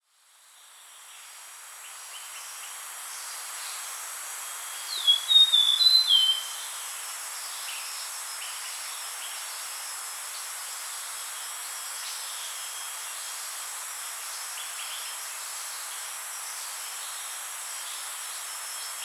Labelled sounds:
Brown Fulvetta (Alcippe brunneicauda)
- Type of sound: song
- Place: Jerantut District (near Kuala Tahan), Pahang, Malaysia
- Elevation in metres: 120
- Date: 2023-08-27 11:30